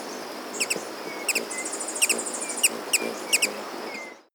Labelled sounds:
White-booted Racket-tail (Ocreatus underwoodii)
- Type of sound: call
- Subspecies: incommodus
- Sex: female
- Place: Ukuku Rural Lodge, Juntas, Ibague, Tolima, Colombia @ (4.5585, -75.3275), Colombia
- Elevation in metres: 1900
- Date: 2020-02-18 08:30